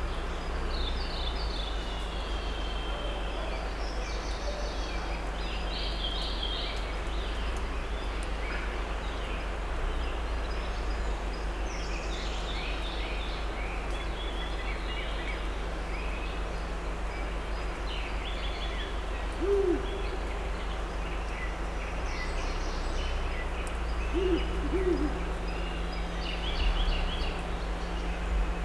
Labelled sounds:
Ural Owl (Strix uralensis)